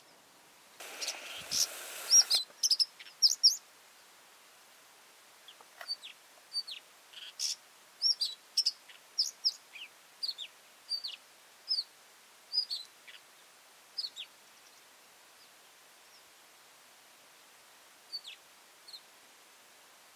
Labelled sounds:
Karoo Scrub Robin (Cercotrichas coryphoeus)
- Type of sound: mimicry, song
- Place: Makhanda Aerodrome (near Grahamstown), Western District, Eastern Cape, South Africa
- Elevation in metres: 650
- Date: 2019-09-08 08:00
- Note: Bird seen sitting on top of a bush and mimicking a Long-billed Crombec